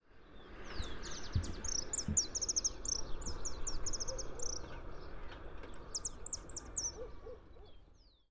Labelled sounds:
Saffron Finch (Sicalis flaveola)
- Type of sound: call, song
- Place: Cañete, Arauco, Región del Bío Bío, Chile
- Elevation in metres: 70
- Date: 2016-12-05 14:00